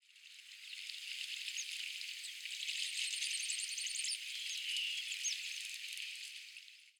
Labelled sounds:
Grassland Yellow Finch (Sicalis luteola)
- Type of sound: call, song
- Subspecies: luteiventris
- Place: Puente Negro - Lampa, Chile
- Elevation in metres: 480
- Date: 2011-09-10 14:00
- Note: _DSC2755 - Chirihue - Call Song.wav